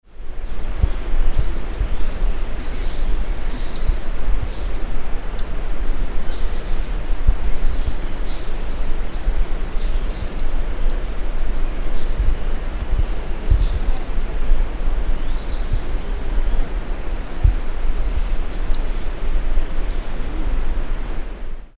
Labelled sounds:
Yellow-bellied Tanager (Ixothraupis xanthogastra)
- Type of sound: call
- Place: Pilcopata, Manu Road, Cusco, Peru
- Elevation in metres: 600
- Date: 2008-04-20 12:45